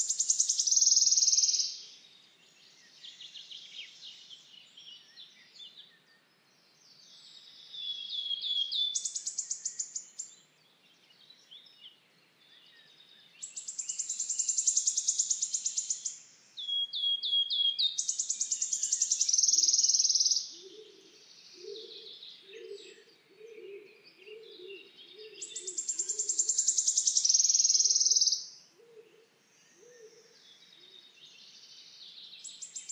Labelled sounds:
Wood Warbler (Phylloscopus sibilatrix)
- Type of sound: song